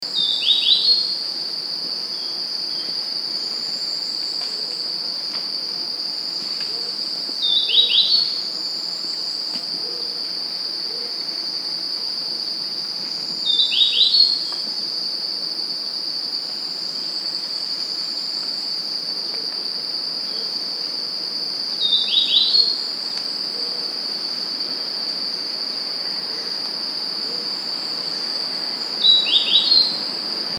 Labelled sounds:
Grey-headed Canary-flycatcher (Culicicapa ceylonensis)
- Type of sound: song
- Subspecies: connectens
- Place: Km 70, Lewa-Waikabubak Hwy, Sumba, Indonesia
- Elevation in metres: 500
- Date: 2012-08-11 06:10
- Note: Location is approximate